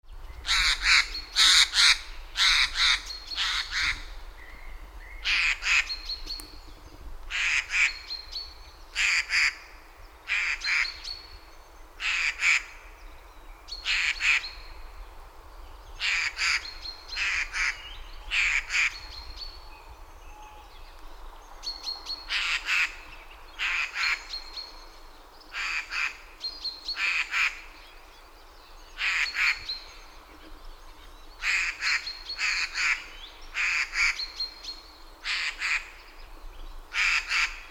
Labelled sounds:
Eurasian Jay (Garrulus glandarius)
- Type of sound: call, flight call
- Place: Gmina Wieczfnia Kościelna (near Cegielnia Lewicka), mławski, mazowieckie, Poland
- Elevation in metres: 160
- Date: 2017-03-20 09:30